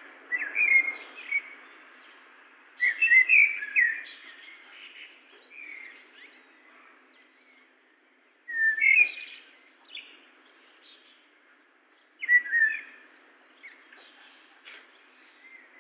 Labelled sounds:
Common Blackbird (Turdus merula)
- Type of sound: song